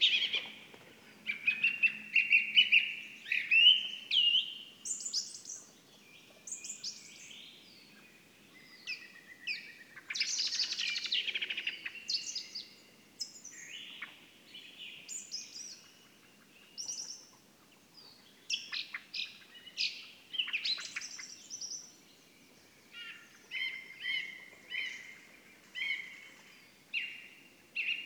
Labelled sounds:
Song Thrush (Turdus philomelos)
- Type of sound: song